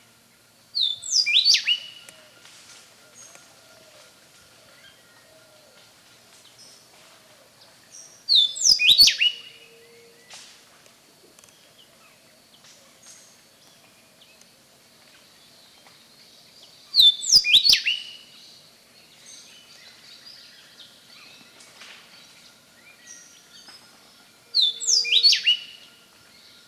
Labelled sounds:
Happy Wren (Pheugopedius felix)
- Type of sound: song